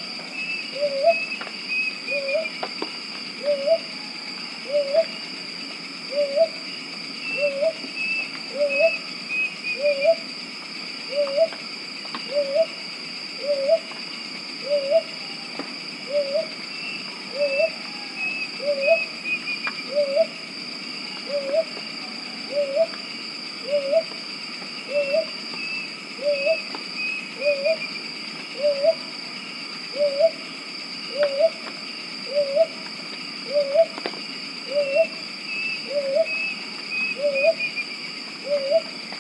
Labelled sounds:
Brown Hawk-Owl (Ninox scutulata)
- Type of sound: call